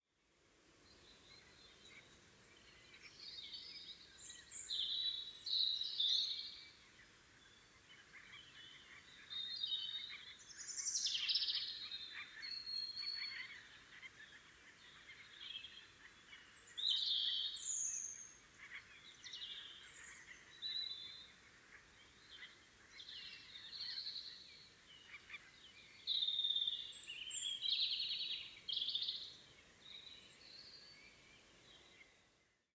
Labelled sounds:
Bar-tailed Godwit (Limosa lapponica)
- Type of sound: flight call, nocturnal flight call
- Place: Chesterton, Cambridge, United Kingdom
- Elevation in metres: 10
- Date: 2020-04-25 04:13